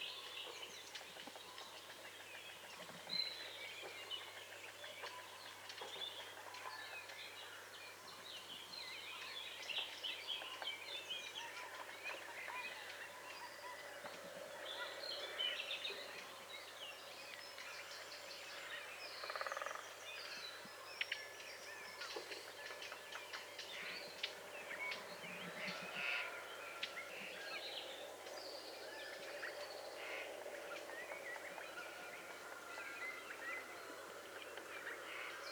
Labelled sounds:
California Quail (Callipepla californica)